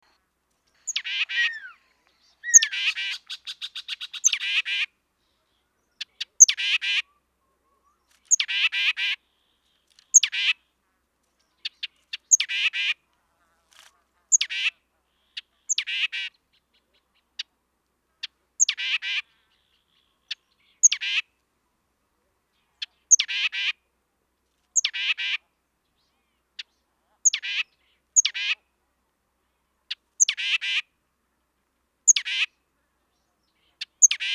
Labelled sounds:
Acacia Tit (Melaniparus thruppi)
- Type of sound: call
- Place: Negele - Filtu Road, 32 km east of Negele, Ethiopia
- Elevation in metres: 1200
- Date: 2015-01-04 10:20
- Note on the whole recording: calls from the same bird as in XC266414